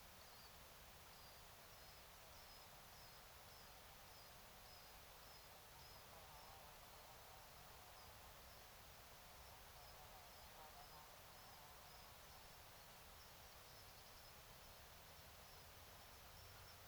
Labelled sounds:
White-rumped Swift (Apus caffer)